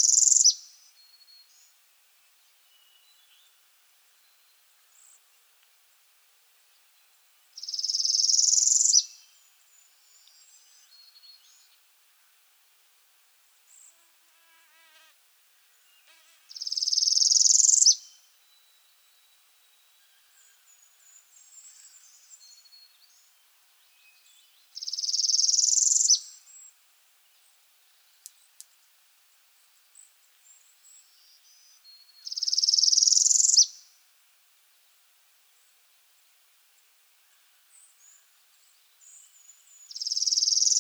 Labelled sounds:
Northern Parula (Setophaga americana)
- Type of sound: song